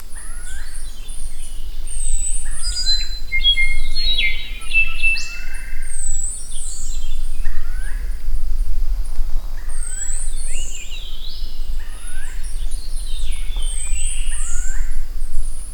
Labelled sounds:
Slate-colored Solitaire (Myadestes unicolor)
- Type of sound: song
- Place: Laguna de Montebello, La Trinitaria, Chiapas, Mexico
- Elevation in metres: 1600
- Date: 2007-06-15 10:00